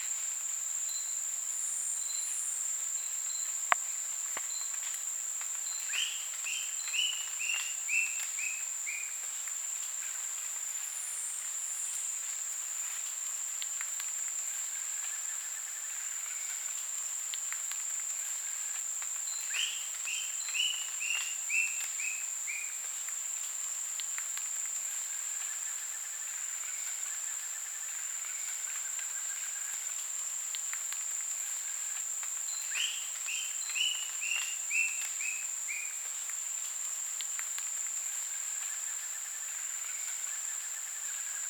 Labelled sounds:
Olivaceous Woodcreeper (Sittasomus griseicapillus)
- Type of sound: call
- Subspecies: reiseri
- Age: adult
- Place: Catu, Bahia, Brazil
- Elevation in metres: 100
- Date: 2022-03-24 08:20